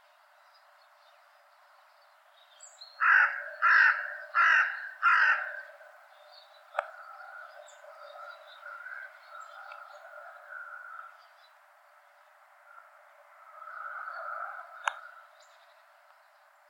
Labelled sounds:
Carrion Crow (Corvus corone)
- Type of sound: call